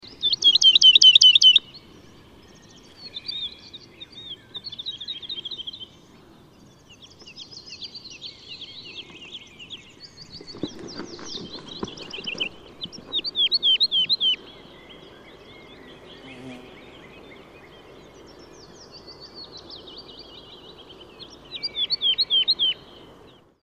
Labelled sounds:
Woodlark (Lullula arborea)
- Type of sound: songflight
- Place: Viernheimer Heide, Germany
- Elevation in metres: 97
- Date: 2011-04-17 9:30